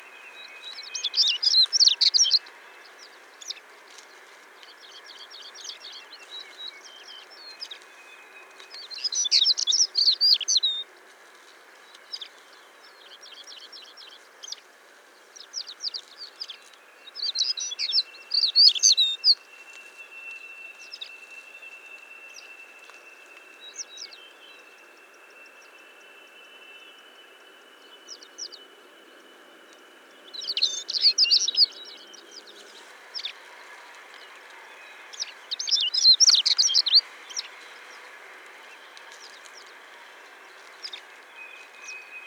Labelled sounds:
Siberian Stonechat (Saxicola maurus)
- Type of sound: song
- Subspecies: maurus
- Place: Slyudyansky District, Irkutskaya oblast', Russian Federation
- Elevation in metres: 460
- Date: 2019-06-19 06:00